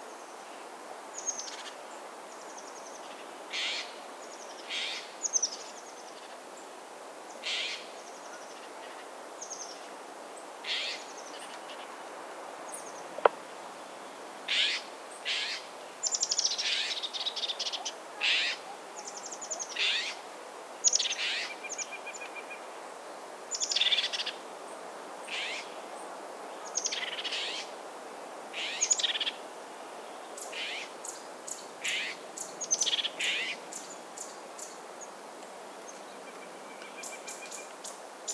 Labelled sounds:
Juniper Titmouse (Baeolophus ridgwayi)
- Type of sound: call